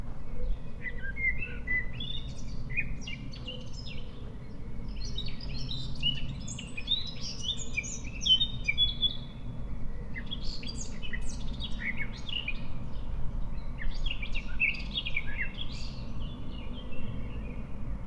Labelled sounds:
Eurasian Blackcap (Sylvia atricapilla)
- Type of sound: song
- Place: Berlin, Berlin, Germany
- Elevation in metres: 40
- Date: 2017-04-25 06:30
- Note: mimicry of Common Blackbird and Garden Warbler